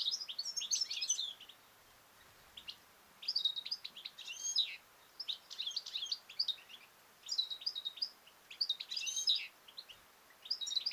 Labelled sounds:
European Goldfinch (Carduelis carduelis)